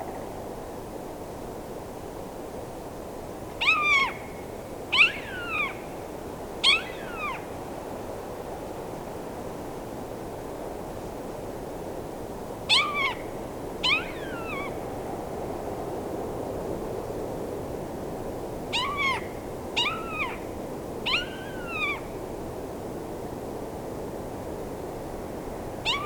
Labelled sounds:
Siberian Jay (Perisoreus infaustus)